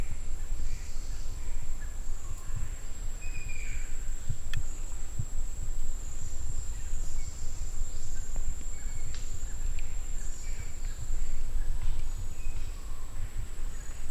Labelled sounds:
'Maranhao-Piaui' Pygmy Tyrant (Myiornis sp)
- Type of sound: call, song
- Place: Goianésia do Pará, Para, Brazil
- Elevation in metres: 150
- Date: 2013-11-20 08:30
- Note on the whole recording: In canopy of tall undisturbed primary forest, one bird (of a pair) seen very briefly c. 35m up. With Nárgila Moura & Ian Thompson